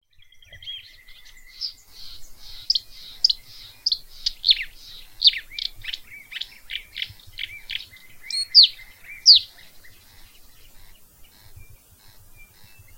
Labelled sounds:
Marsh Warbler (Acrocephalus palustris)
- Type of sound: song, corn crake, thrush nightingale
- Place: Borgholm Municipality, Kalmar County, Sweden
- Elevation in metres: 10
- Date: 2022-06-10 00:00